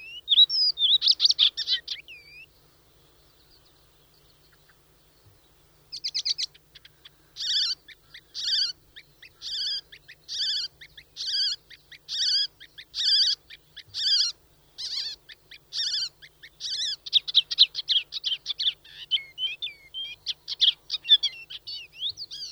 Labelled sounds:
Icterine Warbler (Hippolais icterina)
- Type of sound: song